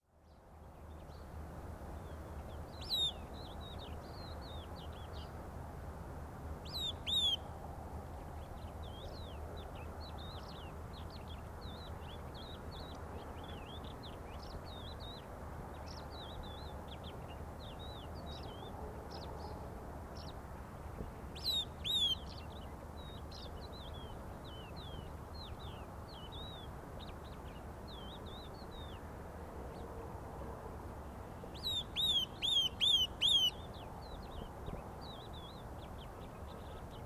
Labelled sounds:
Arabian Babbler (Argya squamiceps)
- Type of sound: call
- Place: Al Wathba Camel Racetrack, United Arab Emirates
- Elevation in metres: 20
- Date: 2015-02-28 08:00
- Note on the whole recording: Bird calling repeatedly from top of large Salvadora bush. Unusually, no others in vicinity or seen